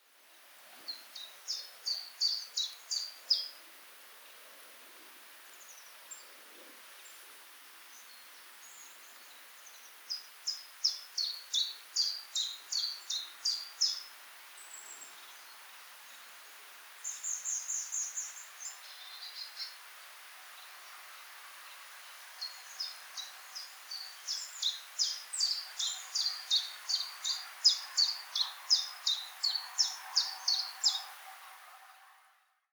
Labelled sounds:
Common Chiffchaff (Phylloscopus collybita)
- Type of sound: song
- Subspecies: collybita
- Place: Signal de Botrange, Hautes Fagnes, Liège, Wallonie, Belgium
- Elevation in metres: 680
- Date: 2023-07-14 13:45
- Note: Background noise from wind and road partially filtered out